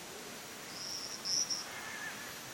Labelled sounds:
Neotropical Palm Swift (Tachornis squamata)
- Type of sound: flight call
- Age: adult
- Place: Sinop, Mato Grosso, Rio azul, Brazil
- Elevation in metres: 320
- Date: 2022-09-23 18:03
- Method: in the hand